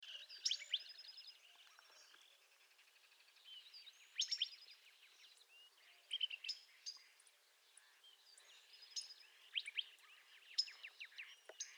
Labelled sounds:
Curve-billed Thrasher (Toxostoma curvirostre)
- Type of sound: call
- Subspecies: celsum
- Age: adult
- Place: Leslie Canyon National Wildlife Refuge, Cochise County, Arizona, United States
- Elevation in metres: 1400
- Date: 2022-07-29 06:07
- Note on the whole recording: not seen; distant bird, probably two birds, in area of my State Trust Land campsite